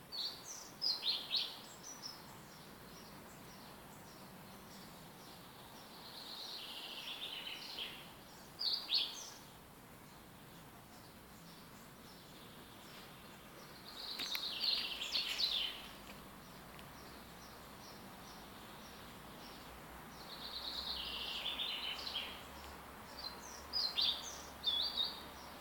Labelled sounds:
European Pied Flycatcher (Ficedula hypoleuca)
- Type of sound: song
- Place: Allmansdorf, Konstanz, Baden-Württemberg, Germany
- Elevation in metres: 420
- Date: 2015-05-31 15:30